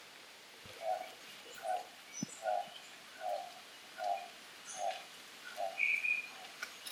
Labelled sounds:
Gould's Toucanet (Selenidera gouldii)
- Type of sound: song
- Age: adult
- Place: Sinop, Cascalheiras - Mato Grosso, Brazil
- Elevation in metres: 340
- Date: 2022-09-18 10:00
- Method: in the hand